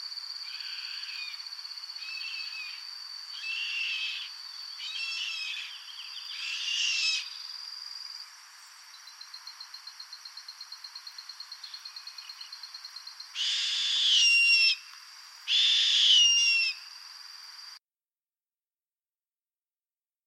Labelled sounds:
Grey-backed Hawk (Pseudastur occidentalis)
- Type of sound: call
- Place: El Oro: upper Buenaventura reserve, Ecuador
- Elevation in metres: 900
- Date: 2015-07-07 09:30